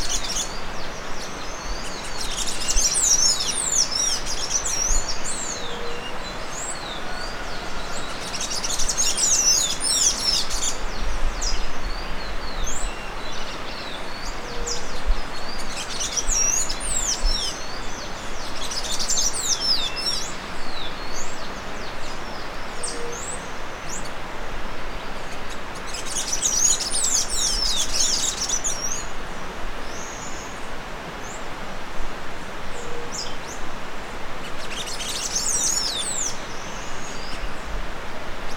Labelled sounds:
Golden-chevroned Tanager (Thraupis ornata)
- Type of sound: song